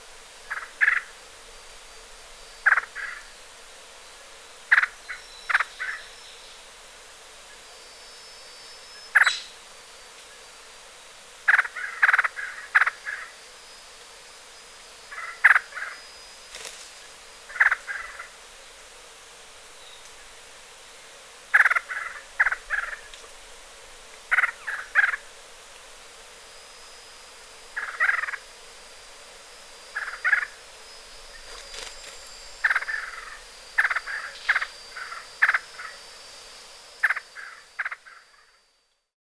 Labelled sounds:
Planalto Slaty Antshrike (Thamnophilus pelzelni)